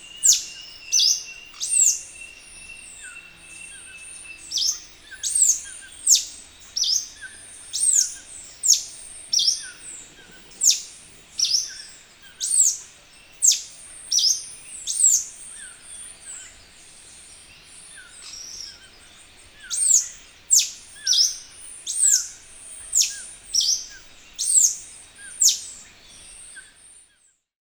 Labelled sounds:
Yellow-throated Bush Tanager (Chlorospingus flavigularis)
- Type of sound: song
- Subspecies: flavigularis
- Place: Wildsumaco, 5km NW Guagua Sumaco, Napo, Ecuador
- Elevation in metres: 1450
- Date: 2011-02-24 6:30
- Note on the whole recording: Natural vocalization. Recorded from roadside going through primary forest